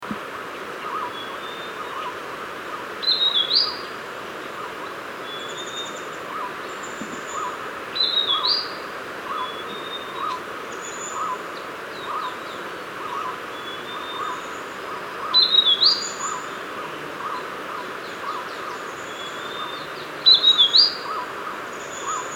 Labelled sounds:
Grey-headed Canary-flycatcher (Culicicapa ceylonensis)
- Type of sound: song
- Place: Below Bompu Camp Eagles Nest at 1200 m, India
- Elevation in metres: 1300
- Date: 2019-04-23 15:00